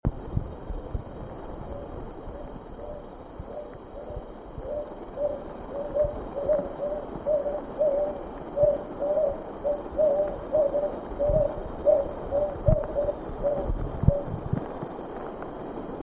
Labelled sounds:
Narina Trogon (Apaloderma narina)
- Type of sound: song
- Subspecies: narina
- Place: Mt Sheba, South Africa
- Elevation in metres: 1700
- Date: 2009-12-30 9:02